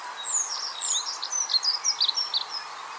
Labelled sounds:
Dunnock (Prunella modularis)
- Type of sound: song
- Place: Handschuhsheimer Feld, (near Heidelberg), Baden-Württemberg, Germany
- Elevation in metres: 110
- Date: 2021-03-28 10:54